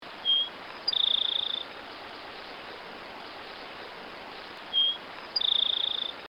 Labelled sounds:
Grassland Sparrow (Ammodramus humeralis)
- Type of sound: song
- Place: Macuco Farm - Sta Rita de Ouro Preto MG, Brazil
- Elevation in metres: 973
- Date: 2007-05-12 10:50